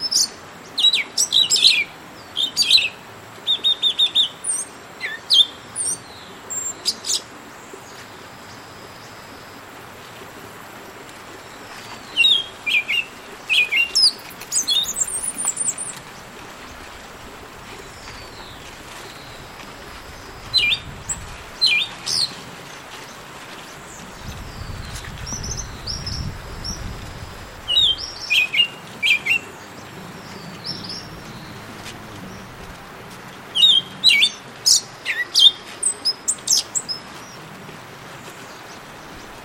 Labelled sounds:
Pale-eyed Thrush (Turdus leucops)
- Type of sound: song